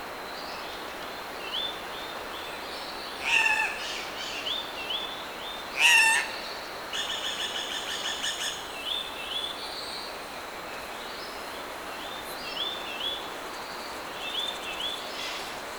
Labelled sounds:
Andean Cock-of-the-rock (Rupicola peruvianus)